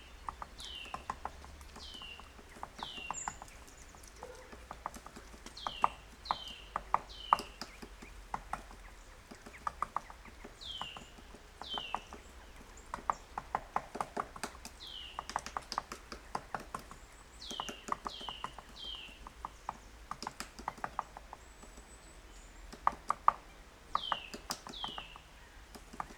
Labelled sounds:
Great Spotted Woodpecker (Dendrocopos major)
- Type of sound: call